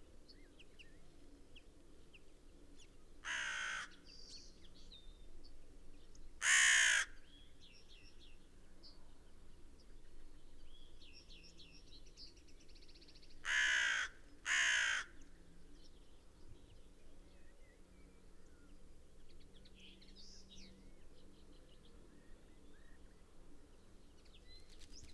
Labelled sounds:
Carrion Crow (Corvus corone)